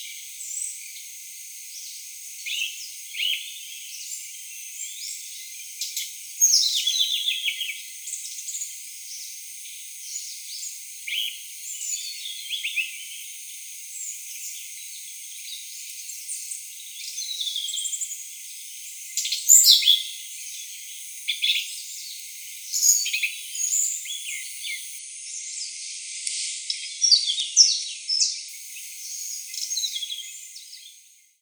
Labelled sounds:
Blue-throated Blue Flycatcher (Cyornis rubeculoides)
- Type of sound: call